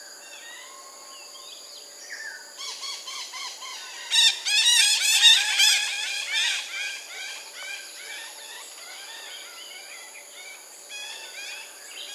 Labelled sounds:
Red-breasted Parakeet (Psittacula alexandri)
- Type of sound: call
- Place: Kranji Marshes, Singapore
- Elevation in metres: 10
- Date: 2020-04-06 09:41
- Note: Birds not seen. ID not 100% certain. Long-tailed?